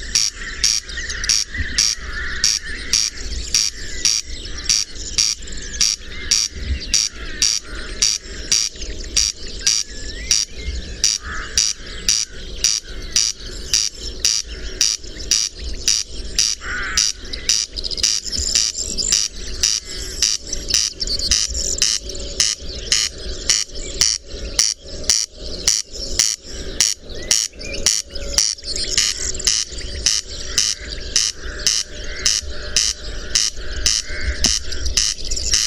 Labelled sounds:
Corn Crake (Crex crex)
- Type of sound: song